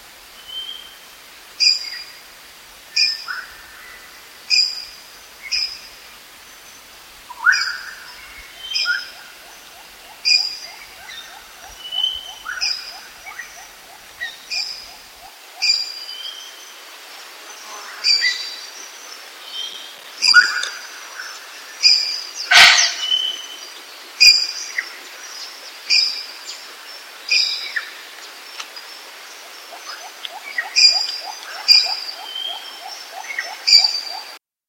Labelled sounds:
Moluccan Starling (Aplonis mysolensis)
- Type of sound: call